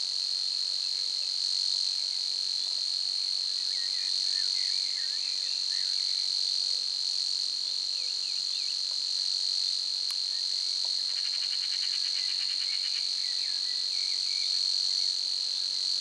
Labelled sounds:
Savi's Warbler (Locustella luscinioides)